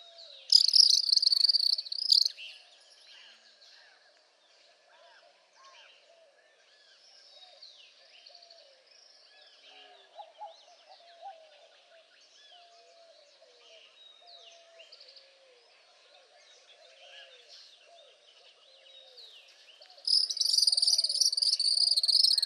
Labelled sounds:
Tropical Kingbird (Tyrannus melancholicus)
- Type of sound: call